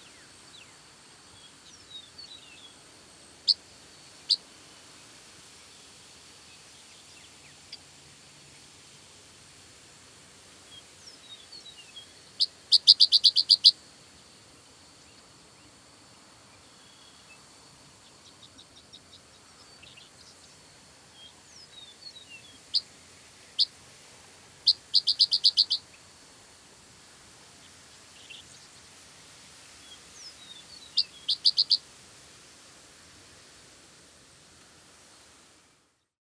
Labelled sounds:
Dickcissel (Spiza americana)